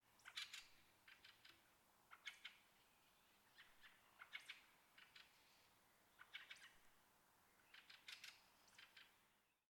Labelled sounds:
Eurasian Woodcock (Scolopax rusticola)
- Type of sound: song
- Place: Gladtjärn, Smedjebacken Municipality, Dalarnas län, Sweden
- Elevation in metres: 130
- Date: 2022-04-25 21:30